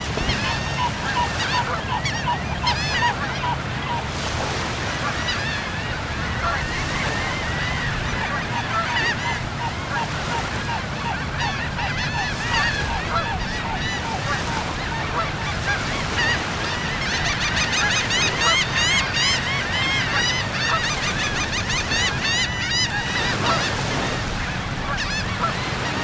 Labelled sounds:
Laughing Gull (Leucophaeus atricilla)
- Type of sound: call
- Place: South Amboy, Middlesex County, New Jersey, United States
- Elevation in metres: 0
- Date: 2020-05-22 08:30
- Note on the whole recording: Raritan Bay Waterfront Park